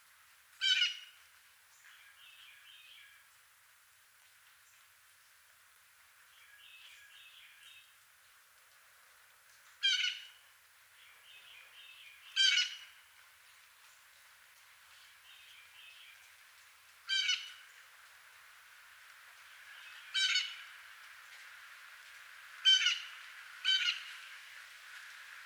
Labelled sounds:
Blue Jay (Cyanocitta cristata)
- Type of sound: call